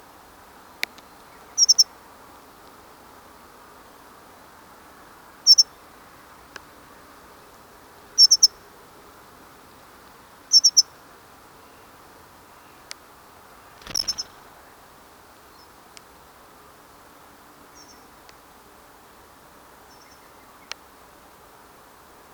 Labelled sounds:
Dunnock (Prunella modularis)
- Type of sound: call
- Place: Davron, Yvelines, Île-de-France, France
- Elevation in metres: 110
- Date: 2021-09-03 07:00